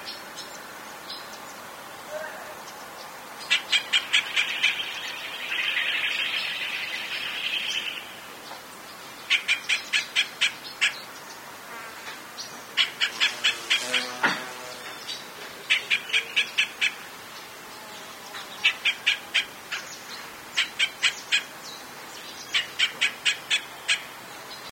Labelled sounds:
Yellow-rumped Cacique (Cacicus cela)
- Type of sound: call